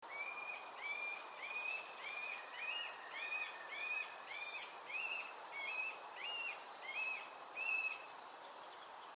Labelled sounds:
Middle Spotted Woodpecker (Dendrocoptes medius)
- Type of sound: flight call
- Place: Heiligenberg (Heidelberg), Karlsruhe, Baden-Württemberg, Germany
- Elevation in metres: 440
- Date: 2019-02-18 11:54